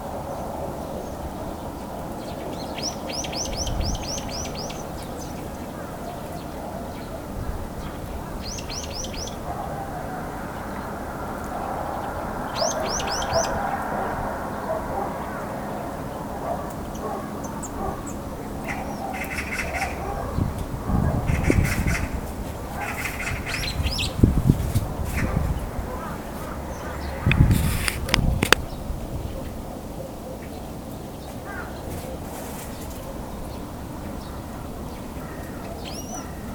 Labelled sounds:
Brown-eared Bulbul (Hypsipetes amaurotis)
- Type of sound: call